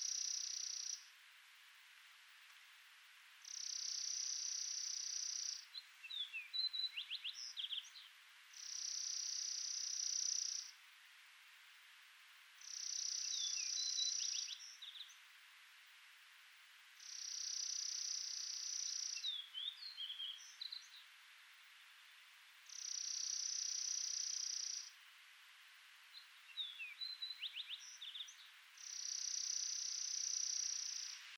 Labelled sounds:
Slate-colored Fox Sparrow (Passerella schistacea)
- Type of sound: song